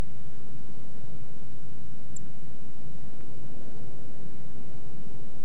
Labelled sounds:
Song Thrush (Turdus philomelos)
- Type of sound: nocturnal flight call
- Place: Carne, Wexford, County Wexford, Ireland
- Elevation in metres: 0
- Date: 2022-11-03 02:30